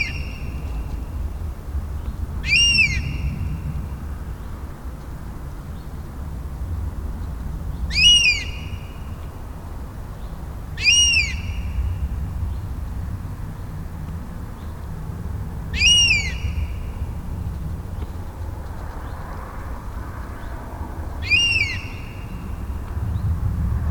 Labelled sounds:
European Honey Buzzard (Pernis apivorus)
- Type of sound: call